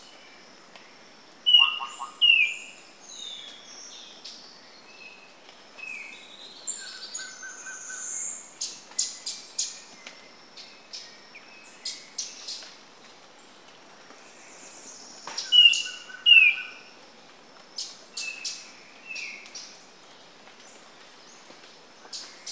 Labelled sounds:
Chestnut-backed Antbird (Poliocrania exsul)
- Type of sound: song
- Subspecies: maculifer
- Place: Milpe Garden, Ecuador
- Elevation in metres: 400
- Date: 2017-11-01 07:30